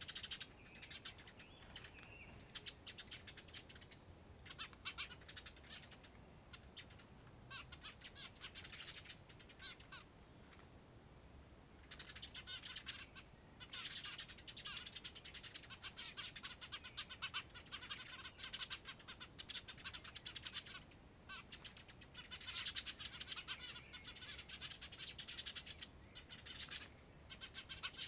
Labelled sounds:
Eurasian Tree Sparrow (Passer montanus)